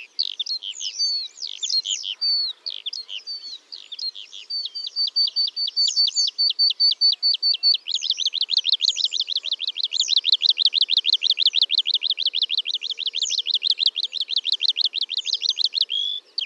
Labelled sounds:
Eurasian Skylark (Alauda arvensis)
- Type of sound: song